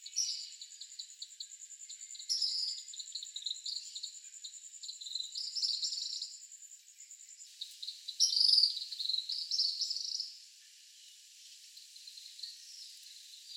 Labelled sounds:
Tropical Kingbird (Tyrannus melancholicus)
- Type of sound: vesper calling